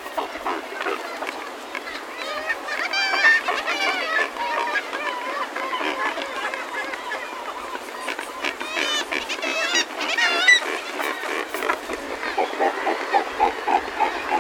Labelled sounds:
European Shag (Gulosus aristotelis)
- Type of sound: call